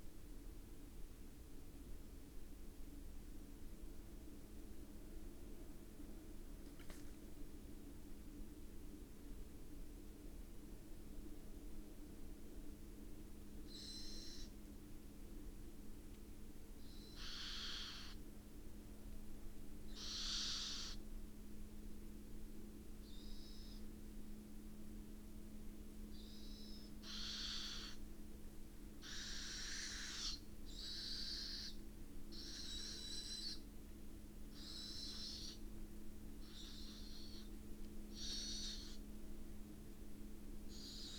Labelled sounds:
Little Owl (Athene noctua)
- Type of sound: call